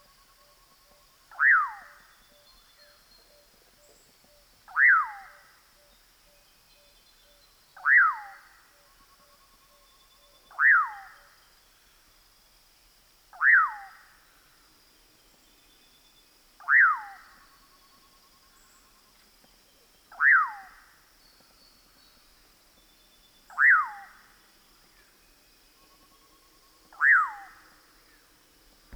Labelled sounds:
Pauraque (Nyctidromus albicollis)